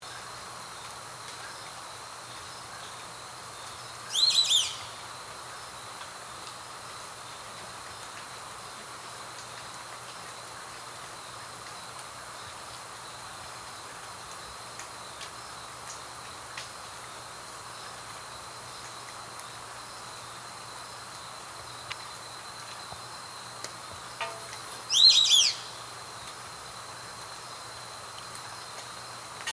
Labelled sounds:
White-faced Whistling Duck (Dendrocygna viduata)
- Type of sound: call, nocturnal flight call
- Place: Pousada do Parque, Chapada dos Guimares, Mato Grosso, Brazil
- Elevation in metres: 700
- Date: 2023-09-14 22:00
- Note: Originally misidentified as a slightly weird version of Streaked Flycatcher song because it sounded as if it was flying around the yard of the lodge and landing in the trees. Then I remembered White-faced Whistling Duck and realized it was probably multiple individuals passing by in flight and compared this recording to other WFWD recordings and it was a perfect match